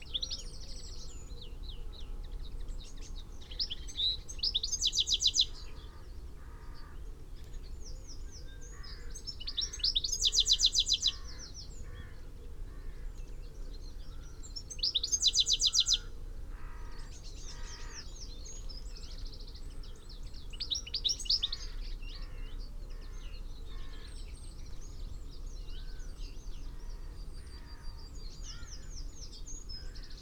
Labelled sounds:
European Goldfinch (Carduelis carduelis)